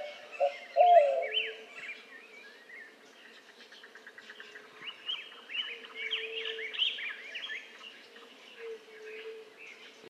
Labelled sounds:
White-winged Dove (Zenaida asiatica)
- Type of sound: song